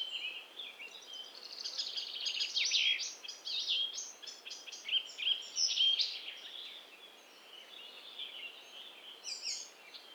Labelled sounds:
Icterine Warbler (Hippolais icterina)
- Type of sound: song